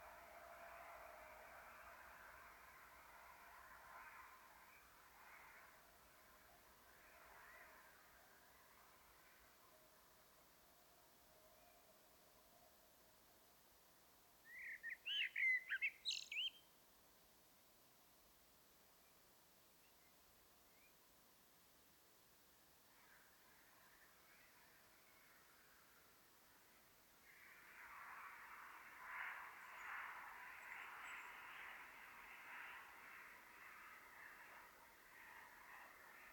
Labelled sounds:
Common Blackbird (Turdus merula)
- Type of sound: song